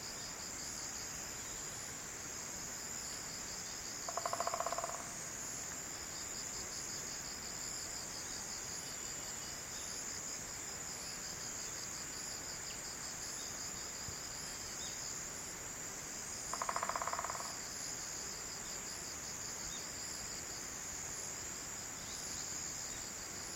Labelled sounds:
Okinawa Woodpecker (Dendrocopos noguchii)
- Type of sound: drumming
- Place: Kunigami, Okinawa, Japan
- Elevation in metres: 300
- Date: 2014-10-29 09:00